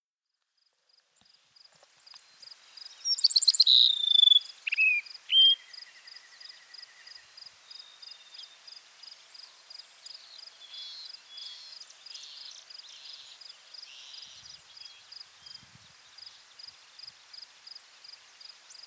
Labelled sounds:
Cassin's Sparrow (Peucaea cassinii)
- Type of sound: song
- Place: Stateline Road, near Portal, Arizona, United States
- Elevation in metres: 1300
- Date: 2017-07-21 10:00
- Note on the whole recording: All songs in flight except at 3:20, 3:50 and 4:12 when bird was perched. High-pass filtered for distant traffic